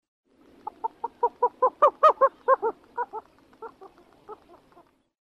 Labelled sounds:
Red-fronted Coot (Fulica rufifrons)
- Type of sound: song
- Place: Estancia La Verdosa (San Enrique), Partido de 25 de Mayo, Buenos Aires, Argentina., Argentina
- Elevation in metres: 50
- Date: 2001-10-20